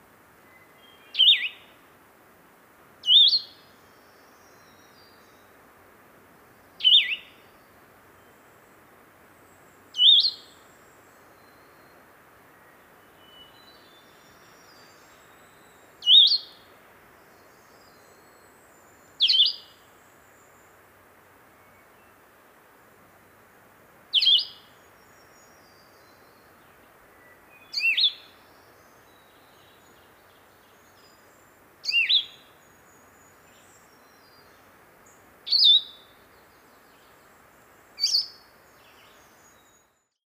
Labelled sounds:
Blue-headed Vireo (Vireo solitarius)
- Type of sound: song